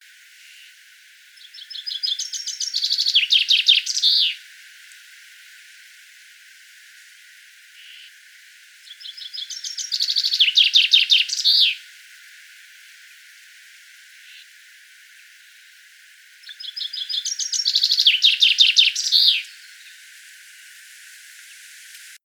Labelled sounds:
Common Chaffinch (Fringilla coelebs)
- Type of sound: song
- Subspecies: gengleri
- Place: North Norfolk District, Norfolk, England, United Kingdom
- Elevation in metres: 0
- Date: 2014-05-07 13:30